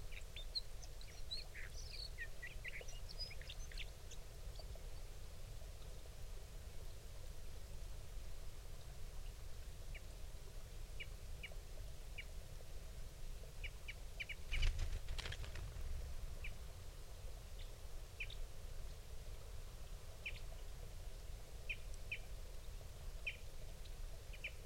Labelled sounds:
Red Crossbill (Loxia curvirostra)